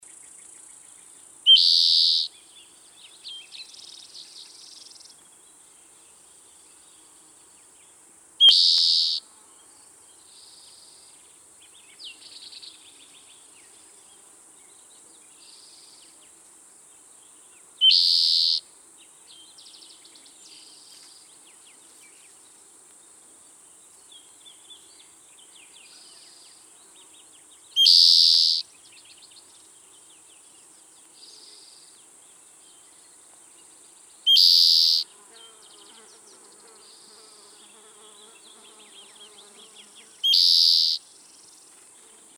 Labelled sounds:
Spotted Towhee (Pipilo maculatus)
- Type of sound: call
- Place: Antelope Valley, Sierra County, California, United States
- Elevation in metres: 1500
- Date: 2000-06-15 09:27
- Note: Same bird as recorded in XC381707